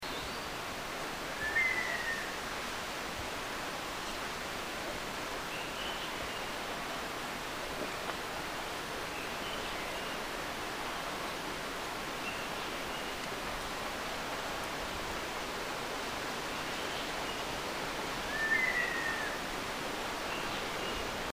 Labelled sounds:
Crested Honey Buzzard (Pernis ptilorhynchus)
- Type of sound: call
- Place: Yay Aye Forest Reserve, near Kalau, Myanmar
- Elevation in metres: 1425
- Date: 2011-01-21 11:00
- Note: Only 95% sure of ID. Bird seen poorly. Calling from perch in canopy of evergreen forest patch